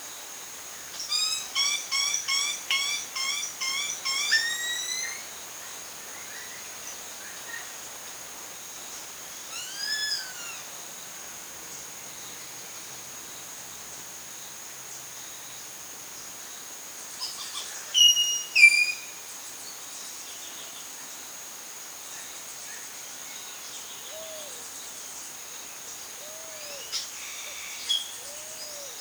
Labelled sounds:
Great-tailed Grackle (Quiscalus mexicanus)
- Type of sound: song